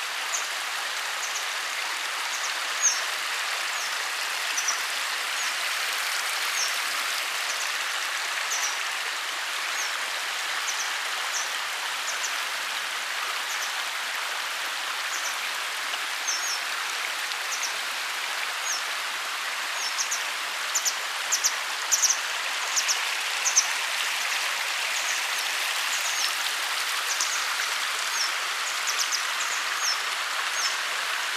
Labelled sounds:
Grey Wagtail (Motacilla cinerea)
- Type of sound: flight call